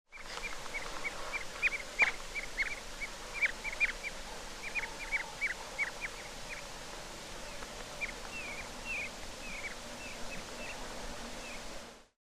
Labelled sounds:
Desert Lark (Ammomanes deserti)
- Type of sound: call
- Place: Mudayy, Dhofar Governorate, Oman
- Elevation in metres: 550
- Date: 2023-01-24 11:00